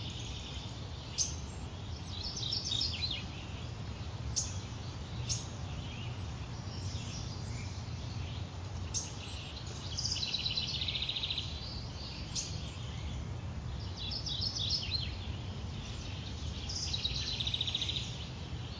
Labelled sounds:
Mourning Warbler (Geothlypis philadelphia)
- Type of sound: call, song
- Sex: male
- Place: Indiana (near Indianapolis), Marion County, Indiana, United States
- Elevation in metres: 240
- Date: 2017-05-21 07:30
- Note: Male singing and calling spontaneously at the edge of a wooded area